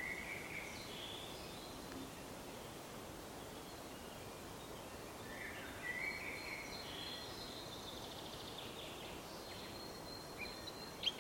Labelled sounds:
Eurasian Blackcap (Sylvia atricapilla)